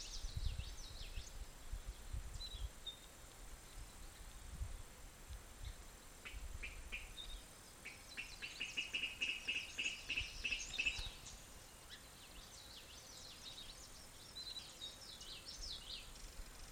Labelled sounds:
Virginia Rail (Rallus limicola)
- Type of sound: call